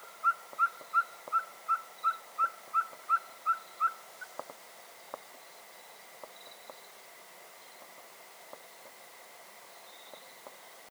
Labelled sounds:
Ferruginous Pygmy Owl (Glaucidium brasilianum)
- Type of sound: song